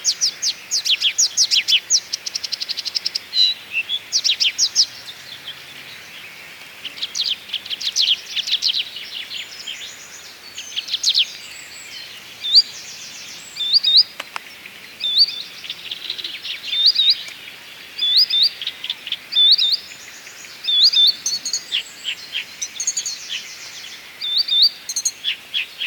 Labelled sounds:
Blyth's Reed Warbler (Acrocephalus dumetorum)
- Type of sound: song